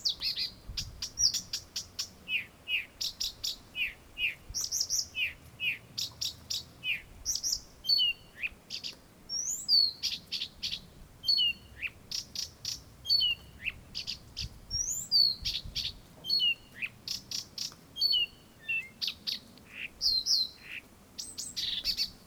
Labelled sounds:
Blyth's Reed Warbler (Acrocephalus dumetorum)
- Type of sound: song